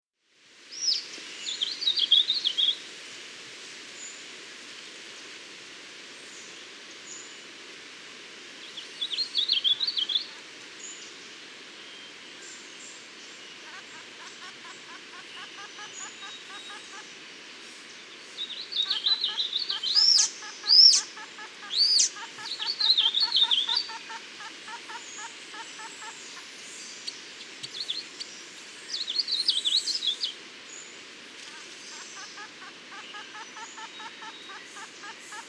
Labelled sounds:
Brown-capped Vireo (Vireo leucophrys)
- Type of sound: call, song
- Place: Tapantí NP, Cartago, Costa Rica
- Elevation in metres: 1250
- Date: 2010-03-17 06:25
- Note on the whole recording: (Background: Prong-bileld Barbet)